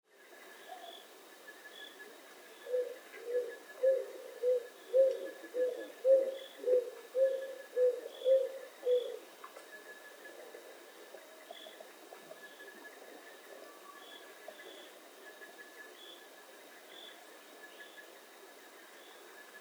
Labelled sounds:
Narina Trogon (Apaloderma narina)
- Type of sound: song
- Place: Kanyanchu, Kibale Forest, Uganda
- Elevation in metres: 1400
- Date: 2015-03-05 08:48